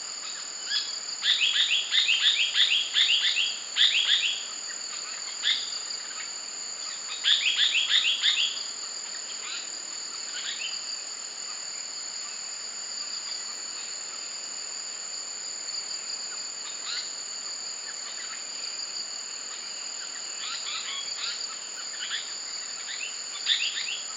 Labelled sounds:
Blyth's Paradise Flycatcher (Terpsiphone affinis)